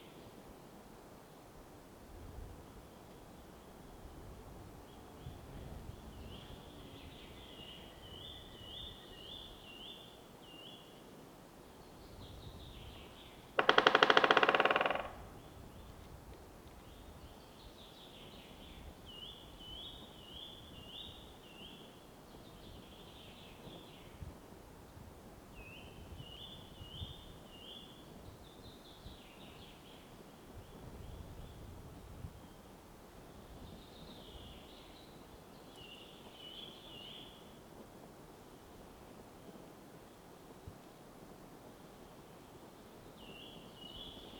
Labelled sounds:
White-backed Woodpecker (Dendrocopos leucotos)
- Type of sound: drumming